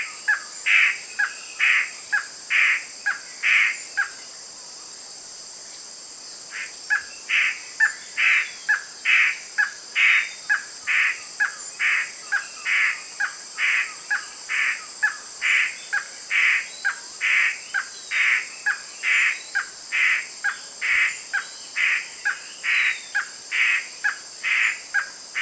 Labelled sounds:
Grey Antbird (Cercomacra cinerascens)
- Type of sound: song